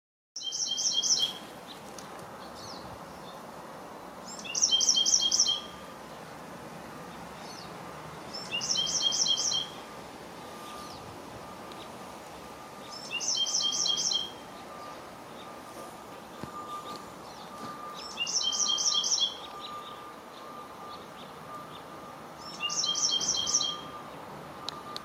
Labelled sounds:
Bewick's Wren (Thryomanes bewickii)
- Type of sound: song
- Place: Vancouver Island (near Victoria), Capital, British Columbia, Canada
- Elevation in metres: 30
- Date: 2021-05-07 11:00